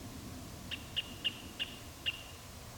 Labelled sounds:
Water Rail (Rallus aquaticus)
- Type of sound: nocturnal flight call
- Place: Arrondissement de Poitiers (near Liniers), Vienne, Nouvelle-Aquitaine, France
- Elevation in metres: 130
- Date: 2022-03-27 23:30